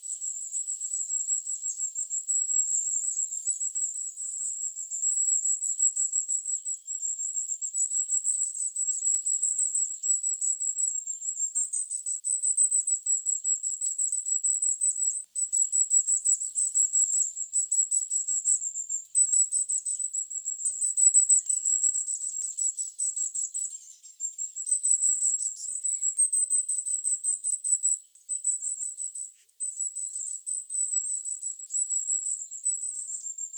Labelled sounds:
Long-tailed Tit (Aegithalos caudatus)
- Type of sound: begging call
- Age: juvenile
- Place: Arrondissement d'Avranches (near Jullouville), Manche, Normandie, France
- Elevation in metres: 80
- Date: 2023-08-16 07:42